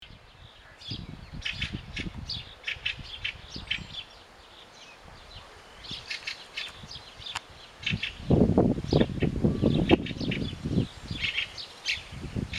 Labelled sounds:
Fieldfare (Turdus pilaris)
- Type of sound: song
- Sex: male
- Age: adult
- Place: Toky, Pidvolochys'kyi district, Ternopil's'ka oblast, Ukraine
- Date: 2020-05-28 19:23